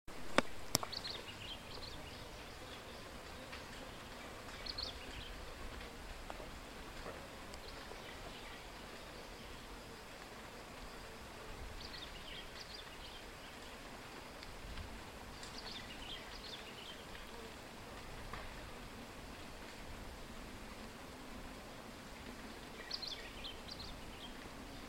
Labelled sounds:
Lemon-bellied Flyrobin (Microeca flavigaster)
- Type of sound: song
- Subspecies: flavissima
- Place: Varirata approach Road, Kairuku-Hiri, Central Province, Papua New Guinea
- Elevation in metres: 750
- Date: 2014-07-20 15:00
- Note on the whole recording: Singing from a eucalypt near a bush fire